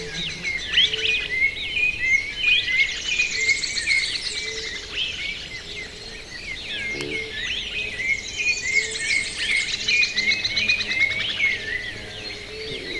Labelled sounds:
Streaked Flycatcher (Myiodynastes maculatus)
- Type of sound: dawn song